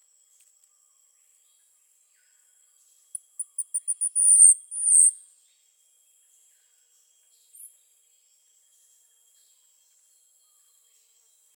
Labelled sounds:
Pectoral Sparrow (Arremon taciturnus)
- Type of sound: song